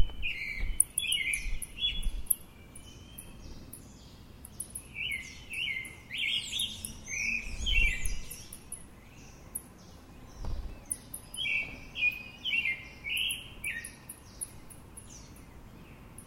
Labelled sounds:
Black-billed Thrush (Turdus ignobilis)
- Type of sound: dawn song